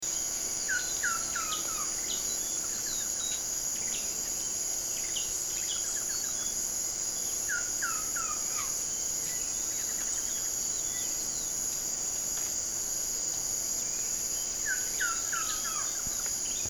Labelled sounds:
Cinnamon-rumped Trogon (Harpactes orrhophaeus)
- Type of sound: call
- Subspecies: orrhophaeus
- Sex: male
- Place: Pahang; Deerland, Malaysia
- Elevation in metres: 35
- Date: 2009-11-14 10:30
- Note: Same bird as on XC68454. This bird was in a small patch of trees in a large clearing, presumably traveling between forest patches